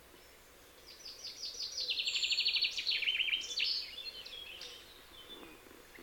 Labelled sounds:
Common Chaffinch (Fringilla coelebs)
- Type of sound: call, song
- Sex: male
- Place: Hensies, Hainaut, Wallonie, Belgium
- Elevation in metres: 20
- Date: 2020-06-03 11:00